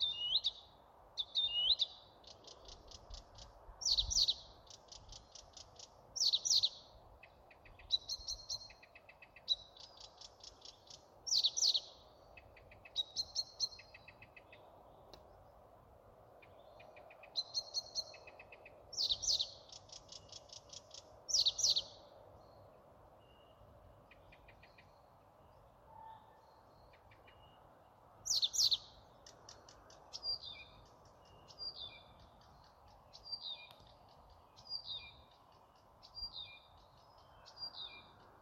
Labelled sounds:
Blyth's Reed Warbler (Acrocephalus dumetorum)
- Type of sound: song